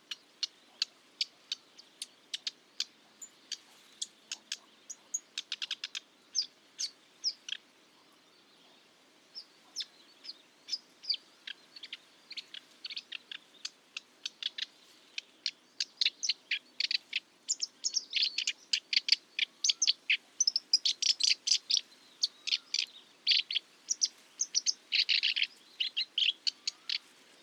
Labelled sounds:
Black-browed Reed Warbler (Acrocephalus bistrigiceps)
- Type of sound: subsong